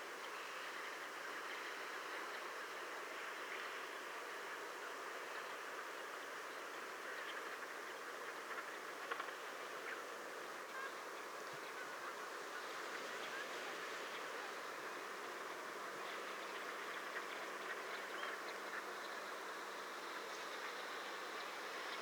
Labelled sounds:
Northern Shoveler (Spatula clypeata)
- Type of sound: flight call